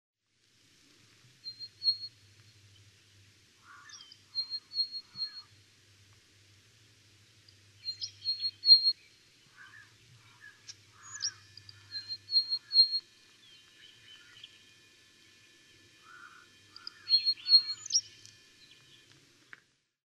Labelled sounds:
Wing-snapping Cisticola (Cisticola ayresii)
- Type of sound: song
- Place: Dullstroom area, Mpumalanga, South Africa
- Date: 2013-02-15 06:00